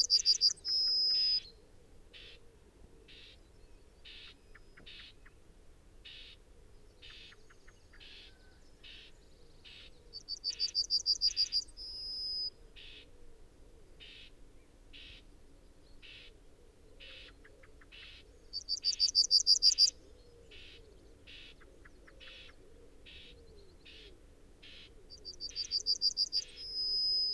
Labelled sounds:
Yellowhammer (Emberiza citrinella)
- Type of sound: song